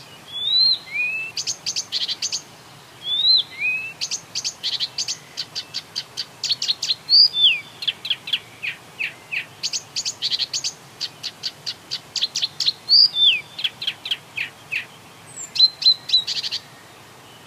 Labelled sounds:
Blyth's Reed Warbler (Acrocephalus dumetorum)
- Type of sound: song